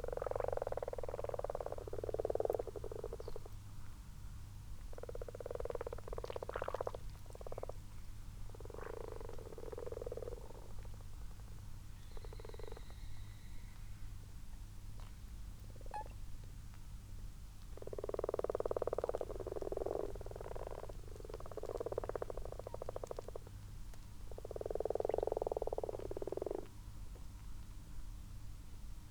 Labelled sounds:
Common Frog (Rana temporaria)
- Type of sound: advertisement call